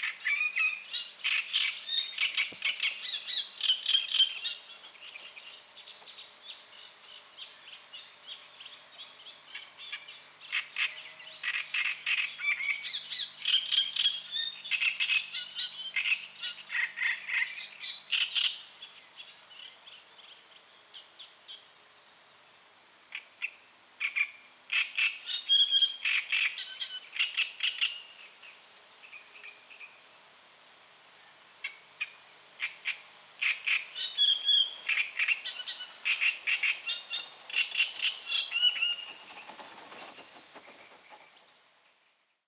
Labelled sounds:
Great Reed Warbler (Acrocephalus arundinaceus)
- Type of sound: song